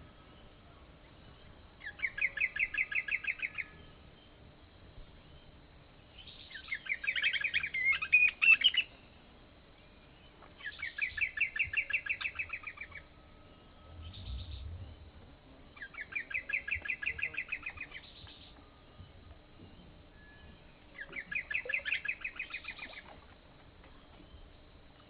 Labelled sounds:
Dusky Antbird (Cercomacroides tyrannina)